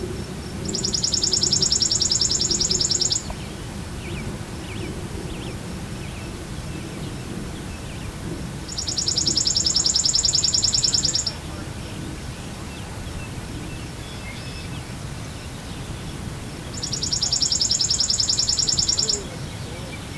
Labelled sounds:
Chipping Sparrow (Spizella passerina)
- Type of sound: song